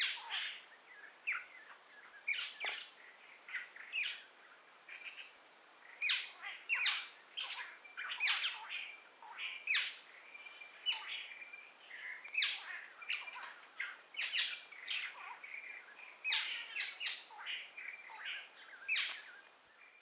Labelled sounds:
Red-billed Helmetshrike (Prionops caniceps)
- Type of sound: call